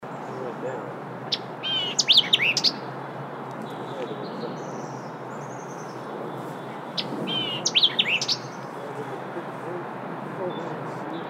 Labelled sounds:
White-eyed Vireo (Vireo griseus)
- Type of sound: song
- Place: deKoevend Park, Centennial, Arapahoe County, Colorado, United States
- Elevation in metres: 1700
- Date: 2016-05-25 06:50
- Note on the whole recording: Same individual as in XC318480. Songs from vagrant found 3 days earlier in this urban park. Location is along a run/bike path along a canal lined with cottonwoods and other midstory trees and shrubs. During this cut bird was singing from a tree on opposite bank of the canal. occasionally in view. Bird was quite active. Note that bird briefly alters song type about 1:30 into the cut but then switches back. Main song type contains an interesting, jay-like whiny note